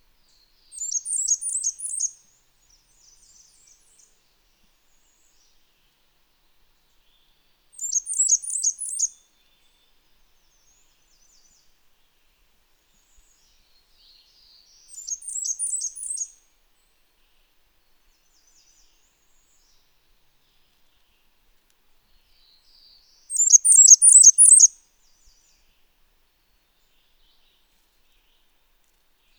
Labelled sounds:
Blackburnian Warbler (Setophaga fusca)
- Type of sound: song